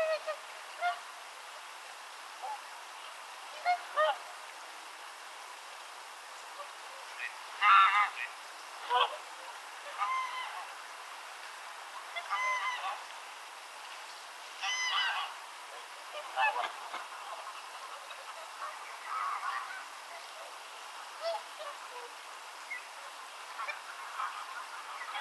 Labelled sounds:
Whooper Swan (Cygnus cygnus)